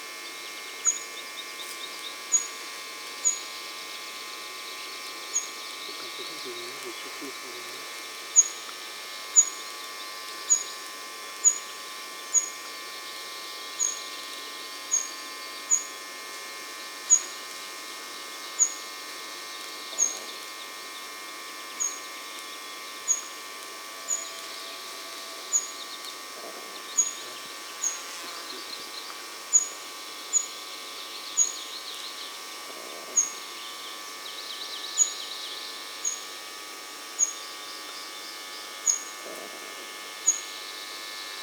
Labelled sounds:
Olive-backed Pipit (Anthus hodgsoni)
- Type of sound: alarm call
- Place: Kabansk, Kabansky District, Buryatiya Republits, Russian Federation
- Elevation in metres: 460
- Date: 2019-06-21 05:00